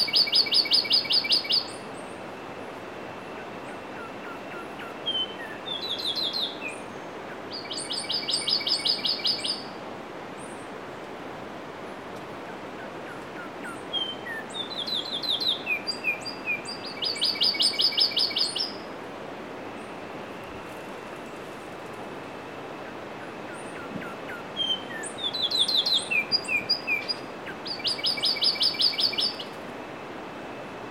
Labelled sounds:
Sepia-brown Wren (Cinnycerthia olivascens)
- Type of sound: song